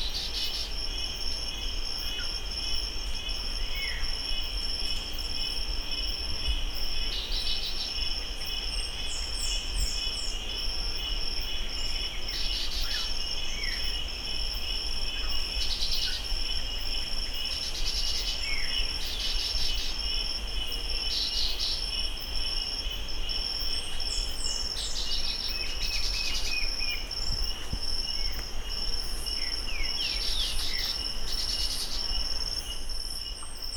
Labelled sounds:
Chestnut-bellied Euphonia (Euphonia pectoralis)
- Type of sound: call